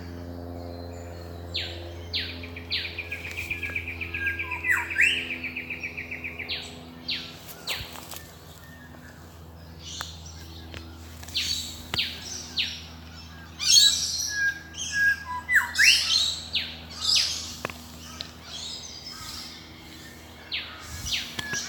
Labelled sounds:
Grey Shrikethrush (Colluricincla harmonica)
- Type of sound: song